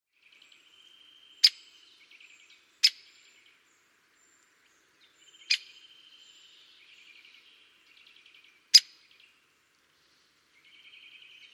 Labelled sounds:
Great Spotted Woodpecker (Dendrocopos major)
- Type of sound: call
- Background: (Achtergrond: Boomklever)
- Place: Waharday, Luxembourg, Belgium
- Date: 2007-03-17 07:30